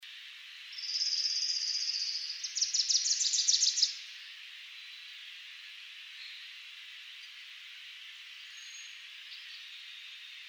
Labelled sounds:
Wilson's Warbler (Cardellina pusilla)
- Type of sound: song
- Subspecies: pileolata
- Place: Fish Creek, near Hyder, Alaska, United States
- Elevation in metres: 200
- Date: 2014-06-23 15:30
- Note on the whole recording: 2nd recording of this individual; singing from low in shrubbery